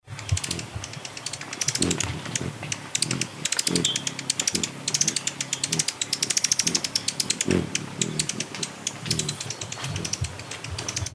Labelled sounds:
Crowned Woodnymph (Thalurania colombica)
- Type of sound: flight call
- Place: Reserva Las Tangaras, Mindo, Pichincha, Ecuador
- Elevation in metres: 1400
- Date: 2013-12-13 06:15
- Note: One individual feeding from flowers. Habitat: primary forest